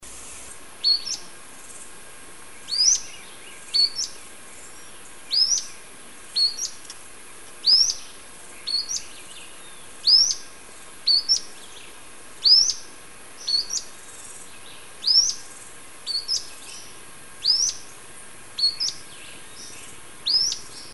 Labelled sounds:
Grey-bellied Spinetail (Synallaxis cinerascens)
- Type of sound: song
- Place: Caxias do Sul, Rio Grande do Sul, Brazil
- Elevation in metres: 780